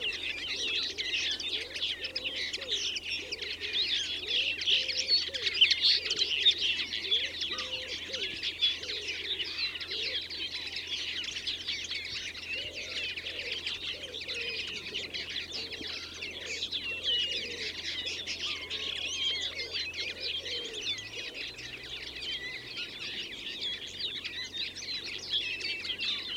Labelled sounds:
Common Linnet (Linaria cannabina)
- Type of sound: call, flight call
- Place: Courtils, Manche, Normandie, France
- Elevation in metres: 10
- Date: 2022-02-11 14:00